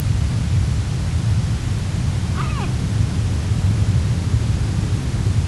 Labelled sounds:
Lesser Black-backed Gull (Larus fuscus)
- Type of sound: nocturnal flight call
- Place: Tory Island, County Donegal, County Donegal, Ireland
- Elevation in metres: 10
- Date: 2021-09-14 03:00